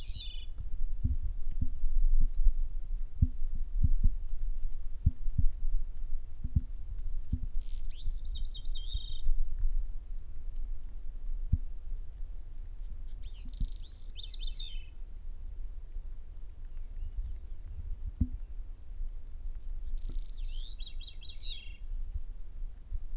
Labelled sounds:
Grey-cheeked Thrush (Catharus minimus)